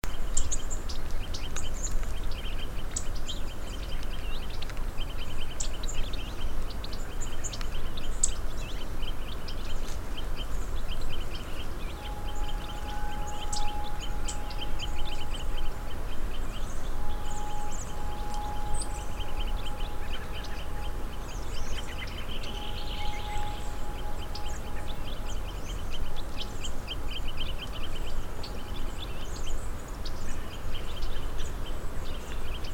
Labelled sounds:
Audubon's Warbler (Setophaga auduboni)
- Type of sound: call
- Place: Rocky Point Bird Observatory, Metchosin, Vancouver Island, BC, Canada
- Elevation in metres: 10
- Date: 2012-09-20 07:37
- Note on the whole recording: Both Myrtle and Audubon's Warblers present and calling in this cut. Recorded on a Marantz PMD661 recorder using a Sennheiser ME66 microphone